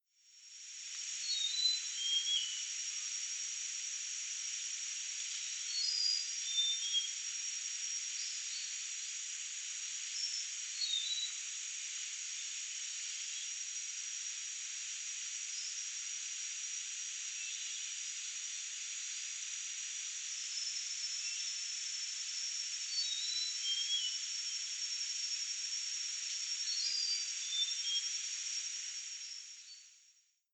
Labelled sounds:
Malaysian Blue Flycatcher (Cyornis turcosus)
- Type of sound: song
- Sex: male
- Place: nr. Lesan Protection Forest, Kabupaten Berau, Kalimantan Timur, Indonesia
- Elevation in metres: 90
- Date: 2019-07-19 11:00